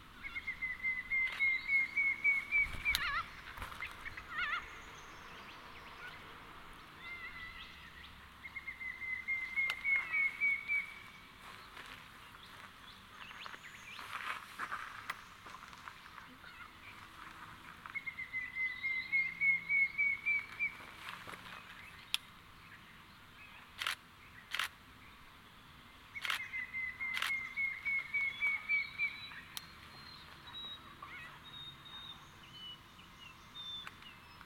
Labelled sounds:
Pallid Cuckoo (Cacomantis pallidus)
- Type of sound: call